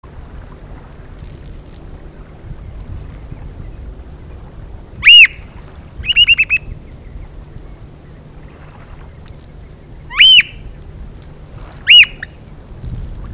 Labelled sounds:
Eurasian Oystercatcher (Haematopus ostralegus)
- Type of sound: call
- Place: Mariinsko-Posadskiy rayon, Chuvashia, Russian Federation
- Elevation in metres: 50
- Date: 2017-05-23 23:00